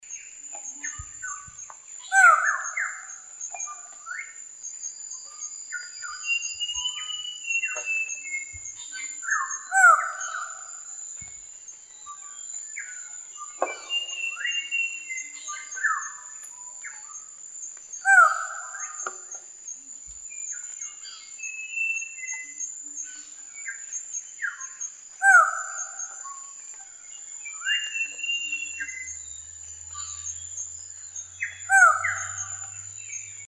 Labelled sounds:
Twelve-wired Bird-of-paradise (Seleucidis melanoleucus)
- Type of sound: call
- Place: Jalan Korea, near Nimbokrang Village, Papua, New Guinea, Indonesia
- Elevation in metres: 60
- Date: 2008-08-01 06:30